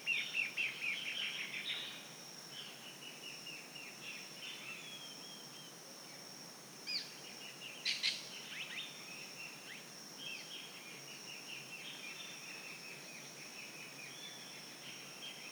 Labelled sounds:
Silvery-flanked Antwren (Myrmotherula luctuosa)